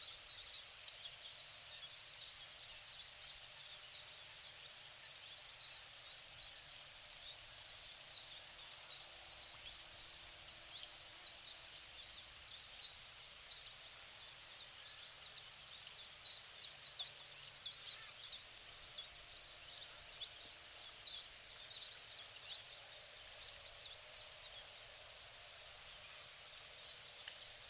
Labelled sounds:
Common Chiffchaff (Phylloscopus collybita)